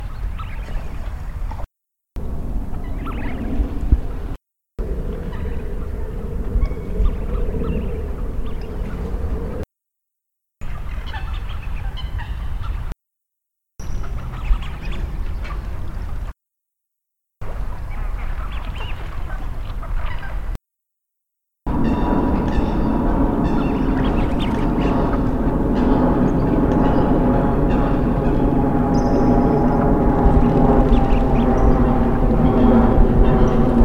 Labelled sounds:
Tufted Duck (Aythya fuligula)
- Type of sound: song
- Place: Kreuzlingen, Kreuzlingen, Thurgau, Switzerland
- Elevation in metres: 400
- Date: 2016-12-23 00:00
- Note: A selection of different calls that seem to be variations of display calls. All from the same day and location. They are extracts from a longer recording. Other parts of this recording and other recordings from the same day and location were uploaded as well an can be used to get more context information around these calls. Time of day unknown (not at night)